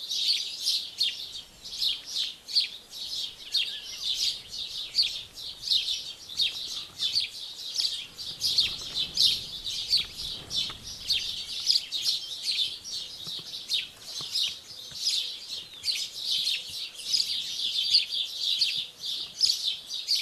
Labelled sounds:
House Sparrow (Passer domesticus)